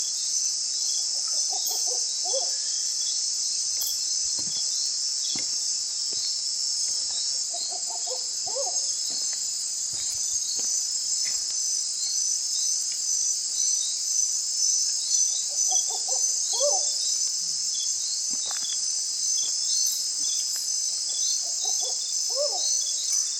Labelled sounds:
Black-banded Owl (Strix huhula)
- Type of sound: song
- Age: adult
- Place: Cidelândia, Reserva da Suzano, Maranhão: BR, Brazil
- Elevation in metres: 320
- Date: 2022-12-03 18:49
- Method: in the hand